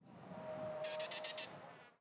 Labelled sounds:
Desert Whitethroat (Curruca minula)
- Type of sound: call
- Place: Minab, Hormozgan Province, Iran
- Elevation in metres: 50
- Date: 2019-12-05 11:50